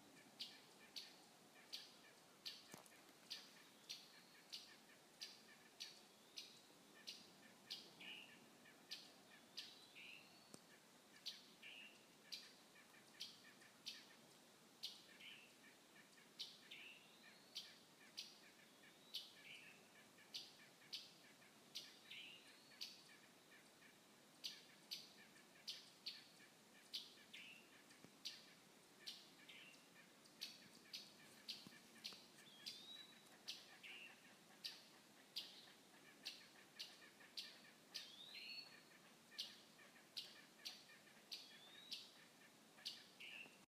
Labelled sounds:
Scarlet Tanager (Piranga olivacea)
- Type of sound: call